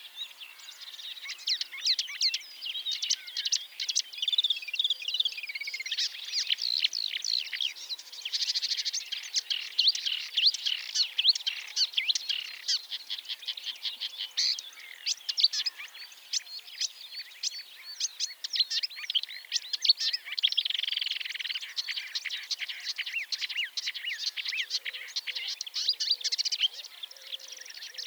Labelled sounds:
Marsh Warbler (Acrocephalus palustris)